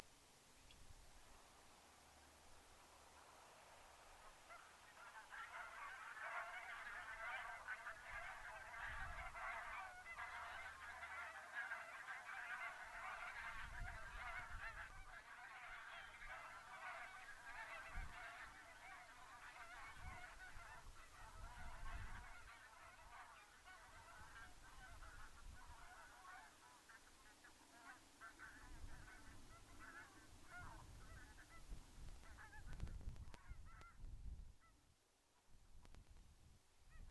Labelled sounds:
Taiga Bean Goose (Anser fabalis)
- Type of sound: flight call, nocturnal flight call
- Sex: female, male
- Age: adult, juvenile
- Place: Falkirk, Scotland, United Kingdom
- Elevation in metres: 180
- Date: 2023-11-10 20:00
- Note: Birds leaving daytime site & moving after sunset to night roost site. Recorded on Tascam DR-07X